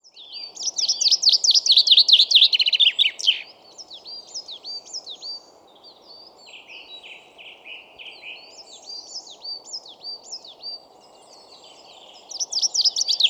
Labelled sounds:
Common Chaffinch (Fringilla coelebs)
- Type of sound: song
- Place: Saint-Aventin, Haute-Garonne, Occitanie, France
- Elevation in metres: 1400
- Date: 2021-03-28 09:25
- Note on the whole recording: High-pass filtered (750Hz, 6dB). fr-2le + pro mini parabolic